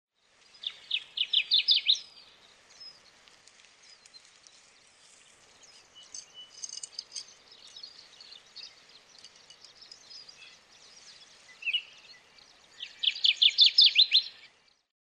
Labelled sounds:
Kirtland's Warbler (Setophaga kirtlandii)
- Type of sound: song
- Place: Tawas Point, Michigan, United States
- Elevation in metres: 50
- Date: 2008-05-20 16:00
- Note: Recorded a bit too loud -- the bird was just at a few metres, near the ground. This was a migrant bird, present for a day right at the tip of Tawas Pt